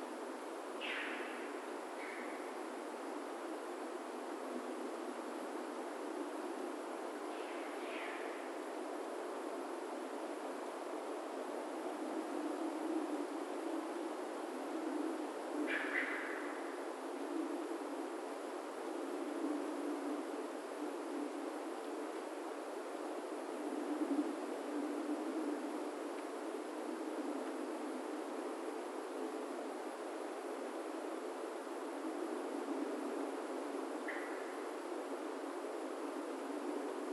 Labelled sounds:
Tawny Owl (Strix aluco)
- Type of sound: call